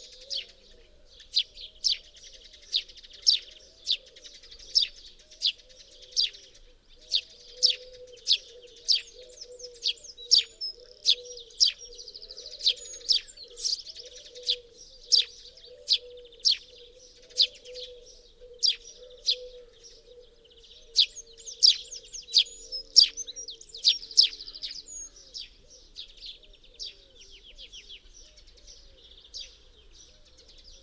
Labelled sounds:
Eurasian Tree Sparrow (Passer montanus)
- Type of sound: call